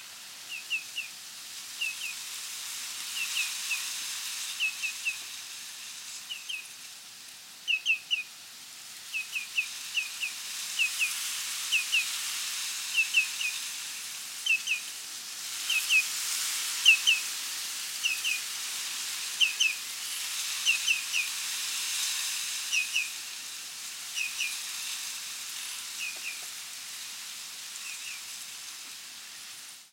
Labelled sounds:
Common Greenshank (Tringa nebularia)
- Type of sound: flight call